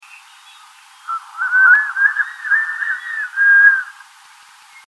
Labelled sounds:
Crested Serpent Eagle (Spilornis cheela)
- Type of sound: call
- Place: Sanming Shi, Fujian Sheng, China
- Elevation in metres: 1000
- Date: 2021-04-04 11:50